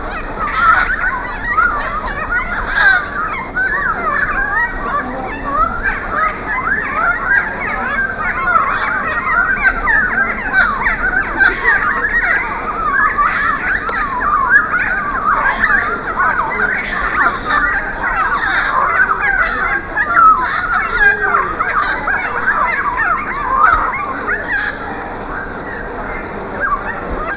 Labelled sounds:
Helmeted Friarbird (Philemon buceroides)
- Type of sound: song
- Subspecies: neglectus
- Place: Flores, Raren, Indonesia
- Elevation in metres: 450
- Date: 1997-08-10